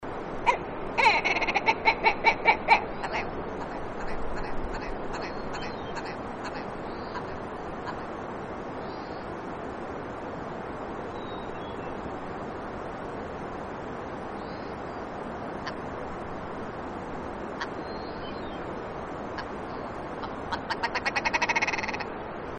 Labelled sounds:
Willow Ptarmigan (Lagopus lagopus)
- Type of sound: song
- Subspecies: alascensis
- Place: Toe of the Kanikula Glacier, United States
- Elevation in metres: 340
- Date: 2012-05-20 02:38